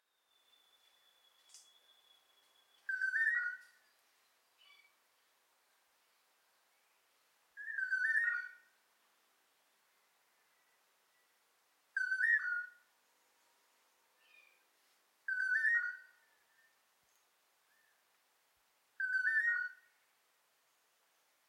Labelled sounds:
Long-tailed Manakin (Chiroxiphia linearis)
- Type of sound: song
- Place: Children's Eternal Rain Forest Bajo del Tigre, Costa Rica
- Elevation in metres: 1400
- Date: 2019-02-16 13:00